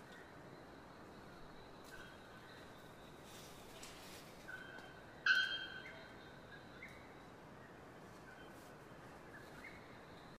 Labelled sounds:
Bare-throated Bellbird (Procnias nudicollis)
- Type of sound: song